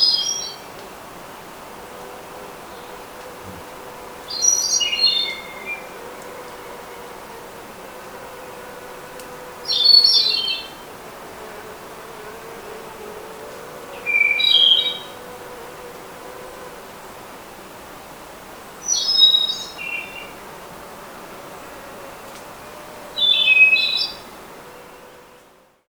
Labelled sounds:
Ruddy-capped Nightingale-Thrush (Catharus frantzii)
- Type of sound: song